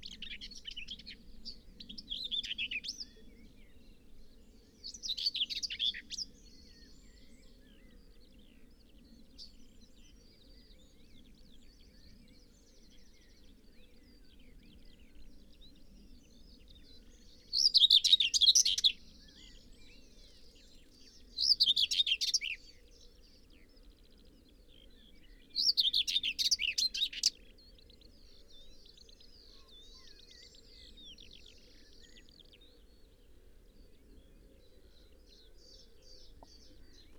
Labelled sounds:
Common Whitethroat (Curruca communis)
- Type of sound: song
- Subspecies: communis
- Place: Ryedale District (near West Lutton), North Yorkshire, England, United Kingdom
- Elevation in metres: 120
- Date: 2023-05-20 06:32